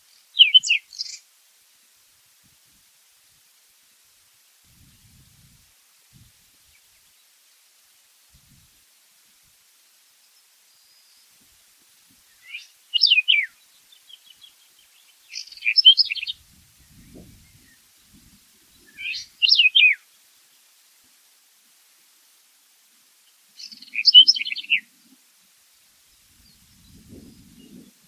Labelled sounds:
Whinchat (Saxicola rubetra)
- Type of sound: song